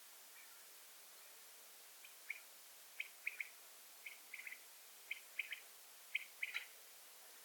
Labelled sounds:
Common Quail (Coturnix coturnix)
- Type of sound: nocturnal flight call
- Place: Nijmegen, Nijmegen, Gelderland, Netherlands
- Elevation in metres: 30
- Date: 2020-06-10 00:36